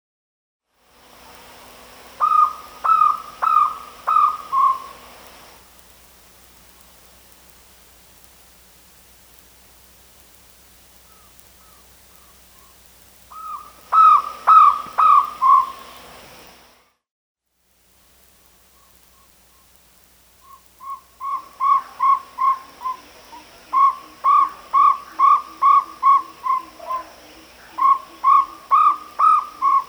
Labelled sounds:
Jungle Owlet (Glaucidium radiatum)
- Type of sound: song
- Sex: male
- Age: adult
- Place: Chitwan National Park, Nepal
- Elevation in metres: 200
- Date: 1990-03-23 10:00